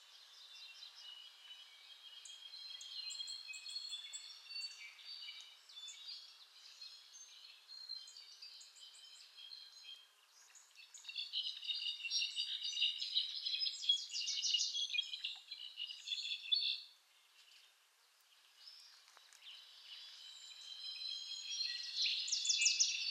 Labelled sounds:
Brown-backed Solitaire (Myadestes occidentalis)
- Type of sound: song